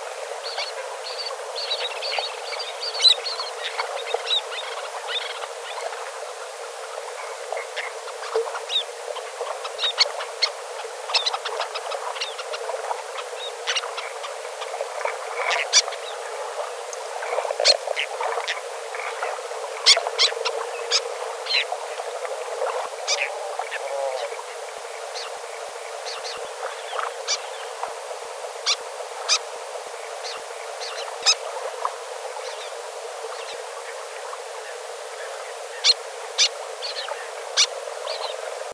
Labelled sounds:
Little Tern (Sternula albifrons)